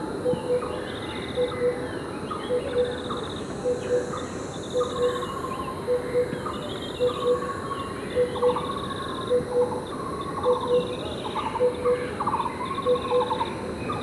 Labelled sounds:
Oriental Cuckoo (Cuculus optatus)
- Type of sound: song
- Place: Zhongliao Township, Taiwan
- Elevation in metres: 600
- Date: 2020-05-15 08:00